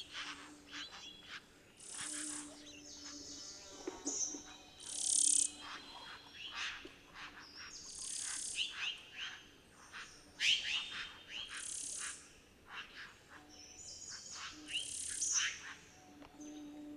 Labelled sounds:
Transvolcanic Jay (Aphelocoma ultramarina)
- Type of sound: call